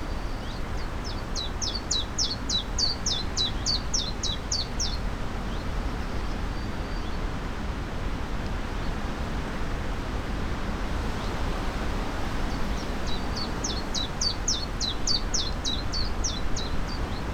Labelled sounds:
Common Chiffchaff (Phylloscopus collybita)